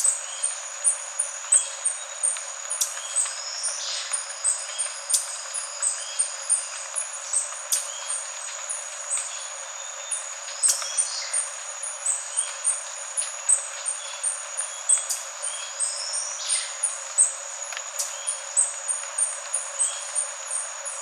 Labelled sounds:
Tooth-billed Hummingbird (Androdon aequatorialis)
- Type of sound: song